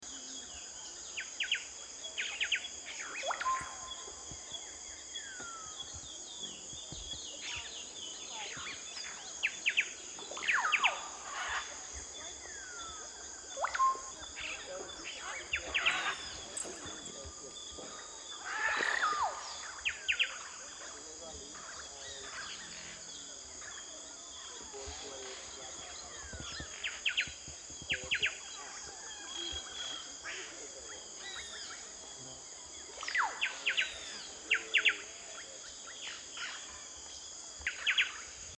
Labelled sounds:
Buff-breasted Wren (Cantorchilus leucotis)
- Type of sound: call
- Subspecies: peruanus
- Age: adult, uncertain
- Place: Rio Javarí, AM. Reserva Natural Palmarí, Brazil
- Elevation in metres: 80
- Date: 2020-09-20 10:30